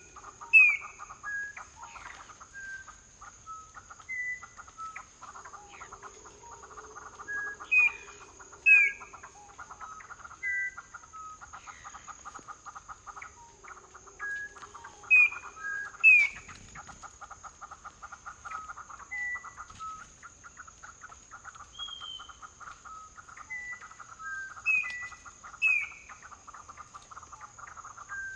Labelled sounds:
Song Wren (Cyphorhinus phaeocephalus)
- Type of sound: song